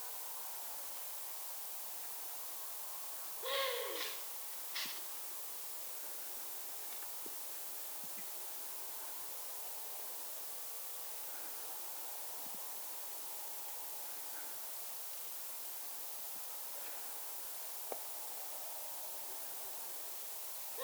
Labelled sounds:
Long-eared Owl (Asio otus)
- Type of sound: song